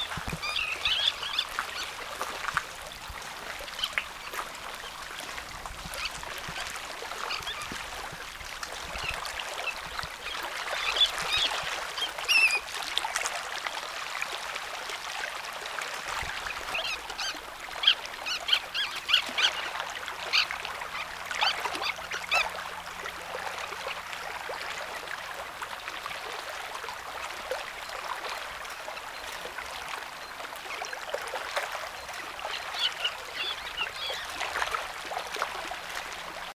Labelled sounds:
Surfbird (Calidris virgata)
- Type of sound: call